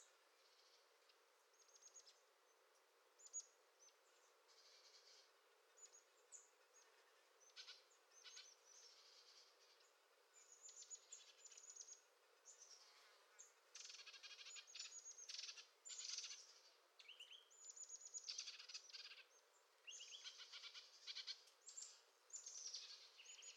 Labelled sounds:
Juniper Titmouse (Baeolophus ridgwayi)